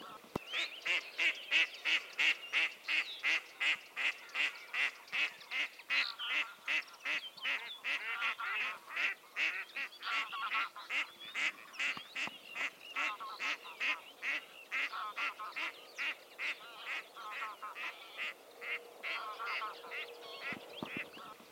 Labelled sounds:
Gadwall (Mareca strepera)
- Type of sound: flight call
- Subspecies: strepera
- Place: Lexmond, Vijfheerenlanden, Zuid-Holland, Netherlands
- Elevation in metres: 0
- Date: 2020-04-19 10:10